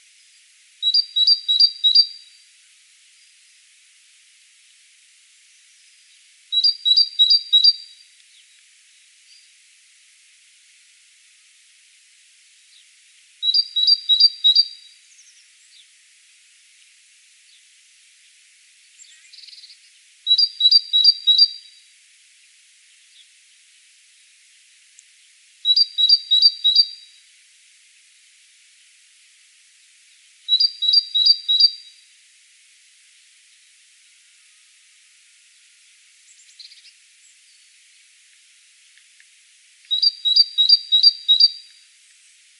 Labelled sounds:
Great Tit (Parus major)
- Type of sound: song